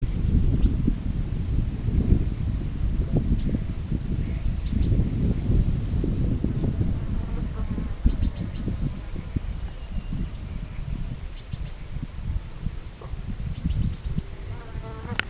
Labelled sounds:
Mrs. Gould's Sunbird (Aethopyga gouldiae)
- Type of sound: call
- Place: Tatkon, Yamethin, Naypyidaw Union Territory, Myanmar
- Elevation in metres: 440
- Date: 2015-10-27 08:30